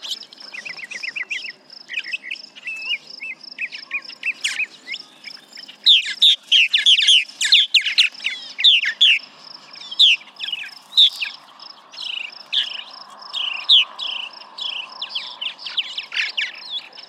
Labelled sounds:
Purple Martin (Progne subis)
- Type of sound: song